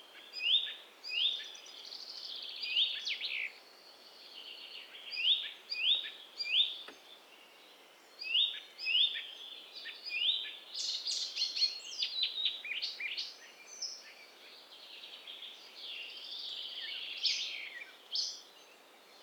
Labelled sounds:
Icterine Warbler (Hippolais icterina)
- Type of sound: song